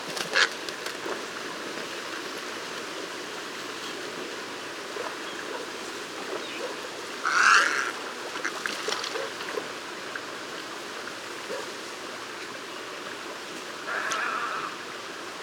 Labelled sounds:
Little Egret (Egretta garzetta)
- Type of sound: call
- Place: Jiji Wuchang Temple, Taiwan
- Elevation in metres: 240
- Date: 2020-10-22 08:00